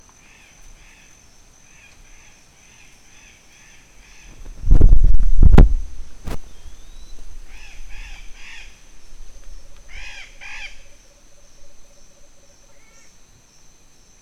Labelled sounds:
Blue-headed Macaw (Primolius couloni)
- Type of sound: call
- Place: CM2, PE (Rio Amigillos), Peru
- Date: 2007-11-23 08:26
- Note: track T1566. Habitat: Bamboo. Weather: Cool, cloudy. Perch height: ?m. Distance to observer: ?m. Id-ed by: Voice. Sex of main vocalizer: ?. Number vocalizing: 1